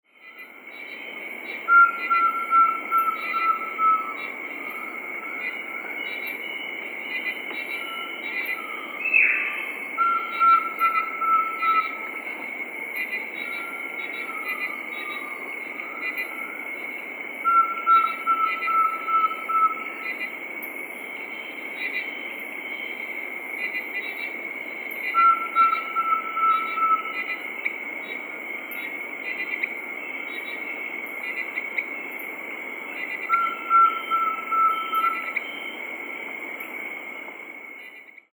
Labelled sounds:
Central American Pygmy Owl (Glaucidium griseiceps)
- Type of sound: song
- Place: Esmeraldas: Playa de Oro, village and vicinity, Río Santiago, Ecuador
- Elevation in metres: 200
- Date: 1997-09-11